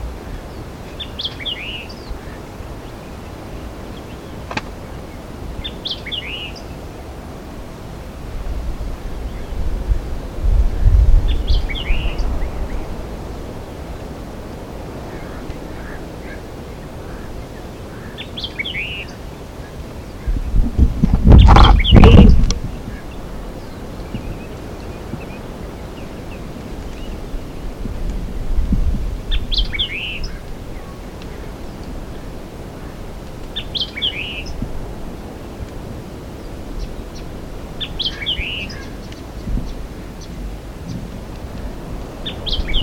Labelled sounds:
White-eyed Vireo (Vireo griseus)
- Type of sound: song